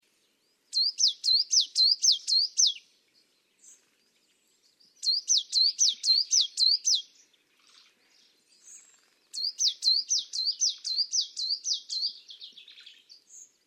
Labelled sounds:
Coal Tit (Periparus ater)
- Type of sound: song
- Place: Fígols, Berguedà, Catalunya, Spain
- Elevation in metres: 1200
- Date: 2022-03-15 11:00